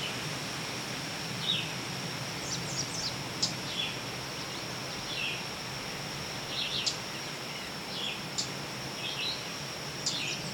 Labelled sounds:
Canada Warbler (Cardellina canadensis)
- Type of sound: song